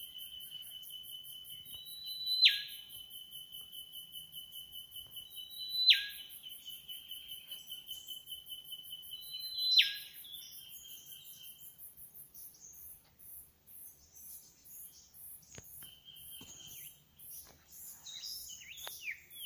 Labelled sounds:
Rufous Whistler (Pachycephala rufiventris)
- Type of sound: song